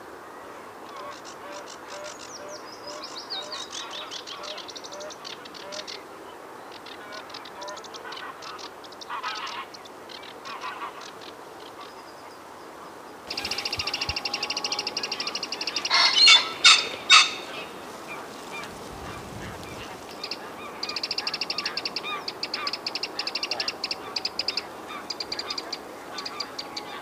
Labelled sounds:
Sedge Warbler (Acrocephalus schoenobaenus)
- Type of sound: song